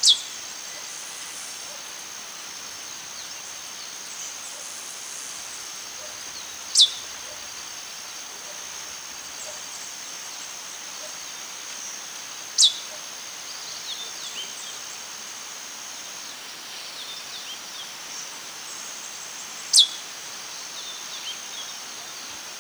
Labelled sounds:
Lined Seedeater (Sporophila lineola)